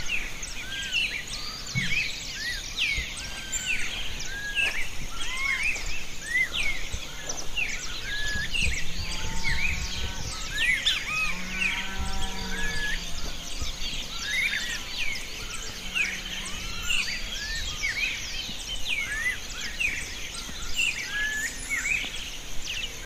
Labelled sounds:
Swainson's Flycatcher (Myiarchus swainsoni)
- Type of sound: dawn song